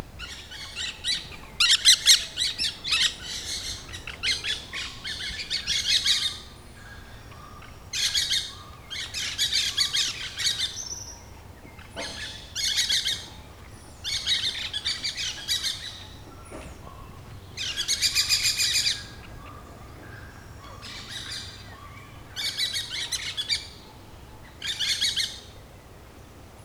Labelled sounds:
Grey-breasted Parakeet (Pyrrhura griseipectus)
- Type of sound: call, song
- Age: adult
- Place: Guaramiranga, Ceará, Brazil
- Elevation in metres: 800
- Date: 2023-02-19 07:30